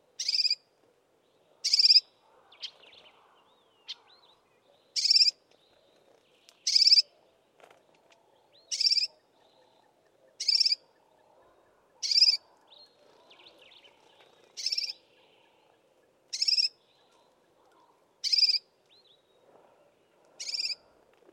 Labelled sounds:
Collared Sunbird (Hedydipna collaris)
- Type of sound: alarm call